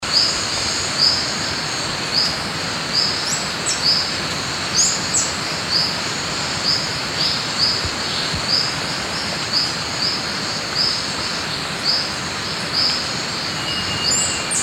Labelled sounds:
Russet Antshrike (Thamnistes anabatinus)
- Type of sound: call
- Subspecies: aequatorialis
- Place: Pastaza: Churunalpi, 5 km N Canelos, Ecuador
- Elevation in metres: 600
- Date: 1996-09-17